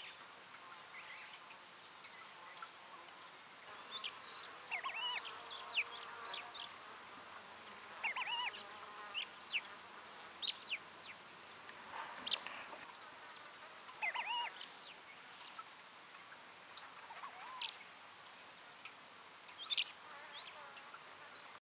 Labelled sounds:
Grey-backed Sparrow-Lark (Eremopterix verticalis)
- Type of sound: call